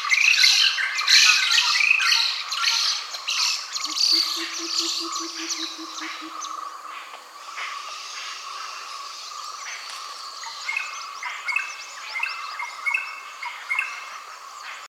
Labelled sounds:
Rufous Babbler (Argya subrufa)
- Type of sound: call